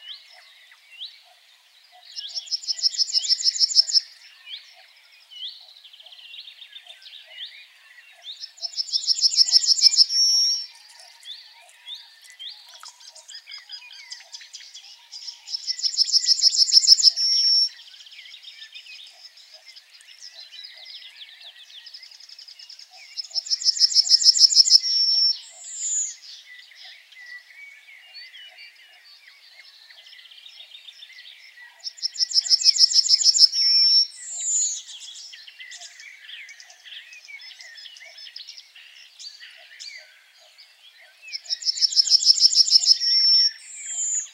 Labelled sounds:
Yellowhammer (Emberiza citrinella)
- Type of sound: song